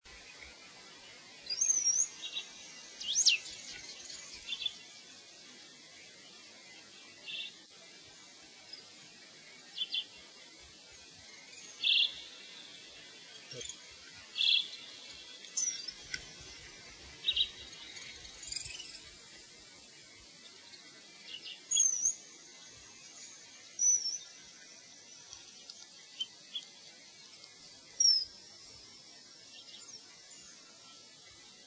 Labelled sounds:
Crested Becard (Pachyramphus validus)
- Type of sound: call, song
- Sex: male
- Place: Potrero de Yala, Doctor Manuel Belgrano, Jujuy, Argentina
- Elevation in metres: 1700
- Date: 2005-01-29 08:00
- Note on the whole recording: Songs and calls of a male becard. Mostly perched in a tree near the river, or flying around it. No nest was observed. In background calls of Geothlypis velata